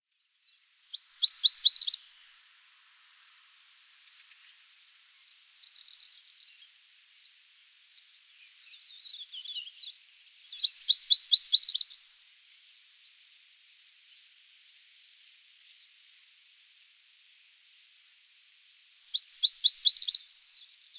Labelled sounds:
Common Reed Bunting (Emberiza schoeniclus)
- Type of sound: song
- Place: Hammervatnet, Levanger, Nord-Trøndelag, Norway
- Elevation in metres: 30
- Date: 2015-05-04 08:30